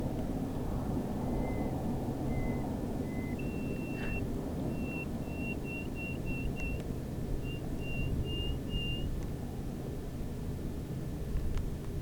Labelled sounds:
Greater Hoopoe-Lark (Alaemon alaudipes)
- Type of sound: song
- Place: Province de Tinghir, Drâa-Tafilalet, Morocco
- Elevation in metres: 1500
- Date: 2014-03-23 11:00